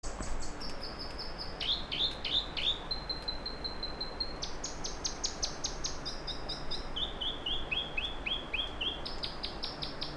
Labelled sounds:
South Island Robin (Petroica australis)
- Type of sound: song
- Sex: male
- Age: adult
- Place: Pupu Hydro Walkway, Golden Bay, Tasman, New Zealand
- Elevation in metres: 160
- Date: 2015-10-10 11:30
- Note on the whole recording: Recorded on the Water-race Walk in Golden Bay. South Island sub-species of the NZ Robin. The sound of the water-race is in the background. Birding singing from a high perch